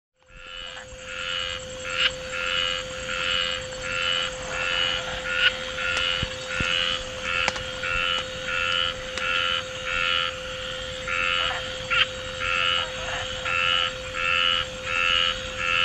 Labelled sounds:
Scinax garbei
- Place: Los Rios, Montalvo, Ecuador
- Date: 1983-04-22 20:45
- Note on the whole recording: ID by Hoogmoed: Scinax garbei